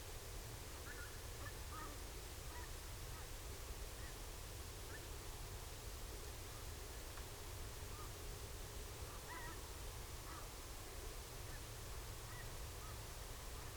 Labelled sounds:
Pink-footed Goose (Anser brachyrhynchus)
- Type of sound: nocturnal flight call